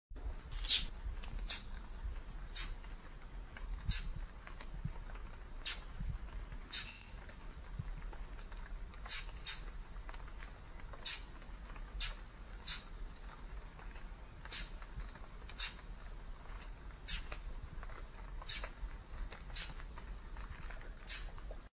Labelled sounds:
Rufous Gnateater (Conopophaga lineata)
- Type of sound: call
- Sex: female, male
- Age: juvenile
- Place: Reserva Volta Velha, Itapoá, Santa Catarina, Brazil
- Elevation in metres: 10
- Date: 0200-07-15 09:30
- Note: Calls of two gnateaters in the undergrowth. Probably a pair